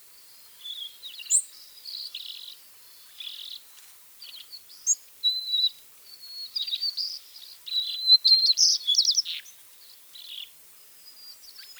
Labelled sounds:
White-crowned Sparrow (Zonotrichia leucophrys)